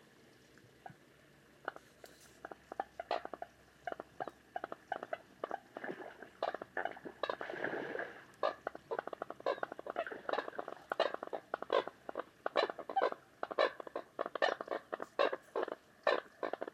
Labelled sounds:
American Coot (Fulica americana)
- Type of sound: call